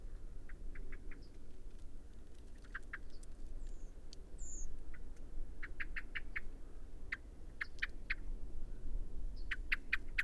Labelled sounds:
Common Blackbird (Turdus merula)
- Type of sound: call
- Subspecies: merula
- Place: Ryedale District, (near West Lutton), North Yorkshire, England, United Kingdom
- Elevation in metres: 90
- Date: 2019-12-26 08:38